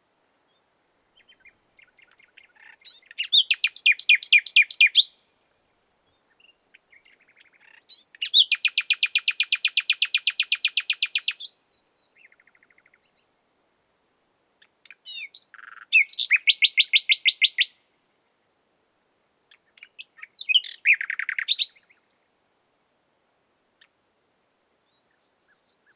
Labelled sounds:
Common Nightingale (Luscinia megarhynchos)
- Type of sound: song